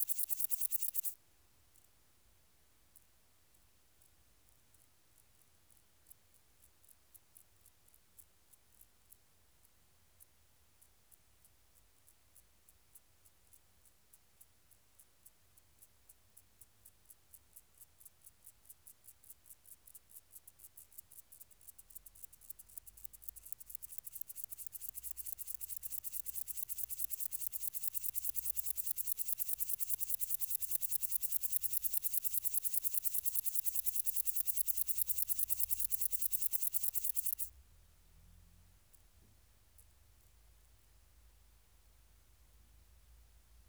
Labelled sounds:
Chorthippus apricarius
- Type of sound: courtship song